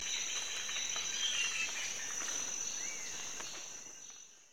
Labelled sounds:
Buff-spotted Woodpecker (Pardipicus nivosus)
- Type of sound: call
- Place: Forêt classée de Yapo, Lagunes District, Ivory Coast
- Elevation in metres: 70
- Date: 2020-01-17 08:30
- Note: Foraging on top of a tall tree, in secondary forest